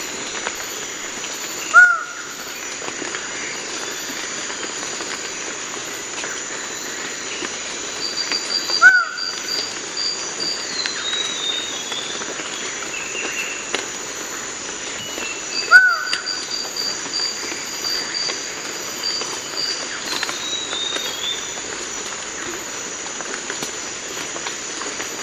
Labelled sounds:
Twelve-wired Bird-of-paradise (Seleucidis melanoleucus)
- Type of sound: call